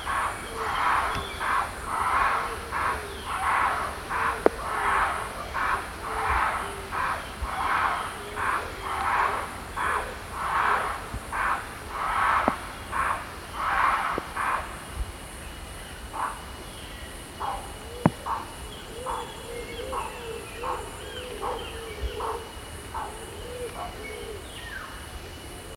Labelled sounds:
Buff-headed Coucal (Centropus milo)
- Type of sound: call